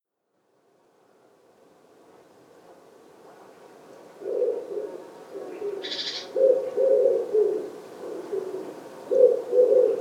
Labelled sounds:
Common Wood Pigeon (Columba palumbus)
- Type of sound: song
- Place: Arnhem, Arnhem, Gelderland, Netherlands
- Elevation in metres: 10
- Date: 2019-07-14 06:02